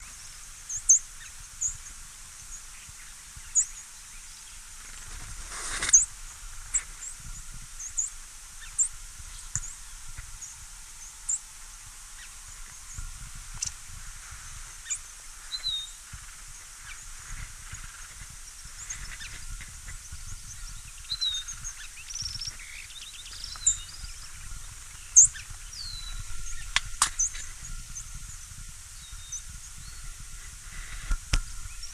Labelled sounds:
Chipping Sparrow (Spizella passerina)
- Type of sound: call
- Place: Madera Canyon area, AZ, United States
- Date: 2007-02-16 07:50
- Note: ID certainty 100%. (Archiv. tape 500 side A track 176 seq. A)